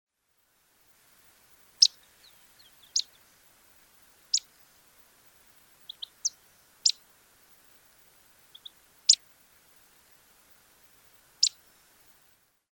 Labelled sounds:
Buff-winged Cinclodes (Cinclodes fuscus)
- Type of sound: call
- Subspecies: fuscus
- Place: Estancia 25 de Mayo (La Seccion), El Calafate, Santa Cruz, Argentina
- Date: 2008-12-20